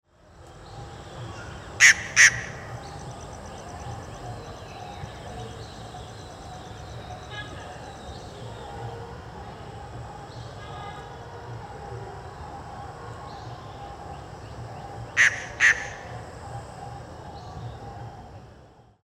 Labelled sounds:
Grey Treepie (Dendrocitta formosae)